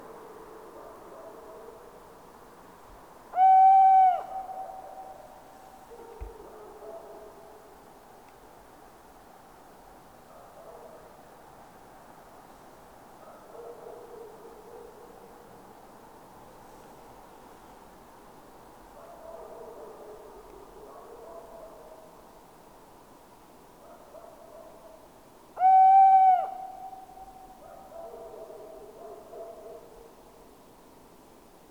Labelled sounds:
Tawny Owl (Strix aluco)
- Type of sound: call
- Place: Gmina Supraśl (near Sokołda), białostocki, podlaskie, Poland
- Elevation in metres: 150
- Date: 2015-03-09 21:00
- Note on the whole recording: I think it's an Tawny Owl , but I'm not entirely sure